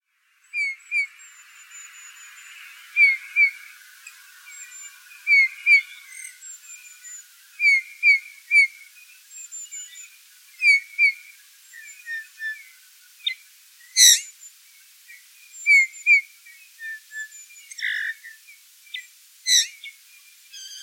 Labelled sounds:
Eurasian Bullfinch (Pyrrhula pyrrhula)
- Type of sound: song
- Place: Sør-Fron, Oppland, Norway
- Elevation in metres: 800
- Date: 2017-03-25 09:00